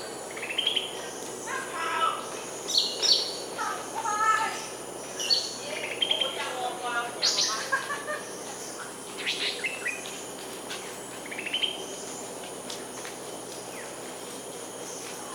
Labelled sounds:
Blue-winged Leafbird (Chloropsis moluccensis)
- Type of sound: song